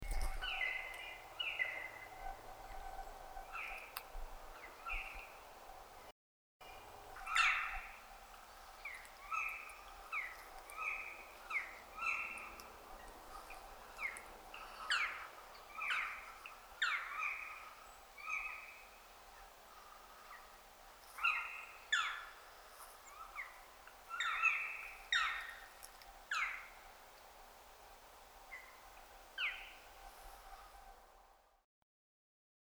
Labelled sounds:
Black Woodpecker (Dryocopus martius)
- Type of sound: call
- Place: Gmina Iłowo-Osada (near Lewiczyn), mławski, mazowieckie, Poland
- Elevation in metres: 180
- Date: 2016-12-28 09:30